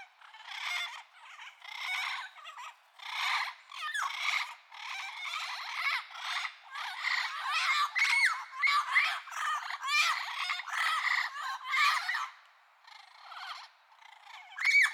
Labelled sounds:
Yellow-headed Amazon (Amazona oratrix)
- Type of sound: call